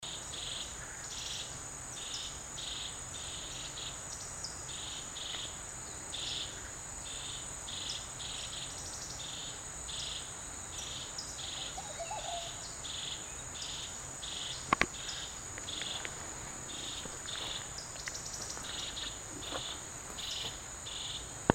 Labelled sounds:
Olive-backed Euphonia (Euphonia gouldi)
- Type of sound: call
- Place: Lancetilla Botanical Gardens (Tela), Honduras
- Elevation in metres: 30
- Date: 2016-02-15 08:00